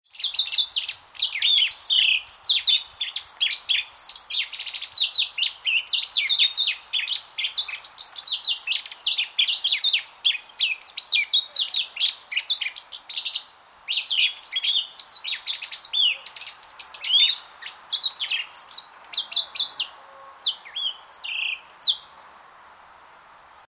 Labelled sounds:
Pale-naped Brushfinch (Atlapetes pallidinucha)
- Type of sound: song
- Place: Paramo Soata-Belen, Boyaca, Colombia
- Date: 2010-01-08 06:30